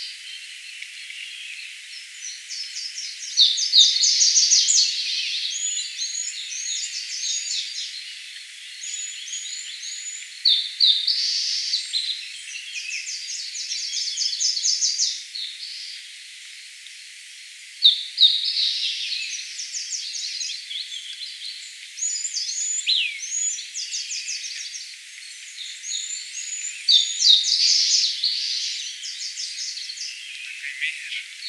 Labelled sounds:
Streak-headed Antbird (Drymophila striaticeps)
- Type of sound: song